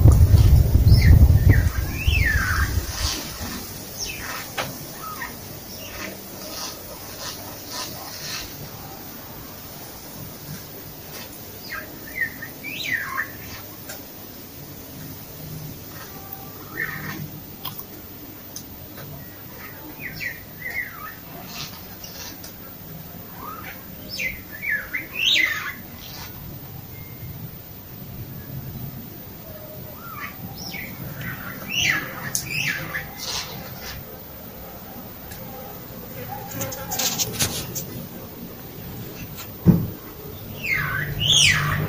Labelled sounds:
Satin Bowerbird (Ptilonorhynchus violaceus)
- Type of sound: song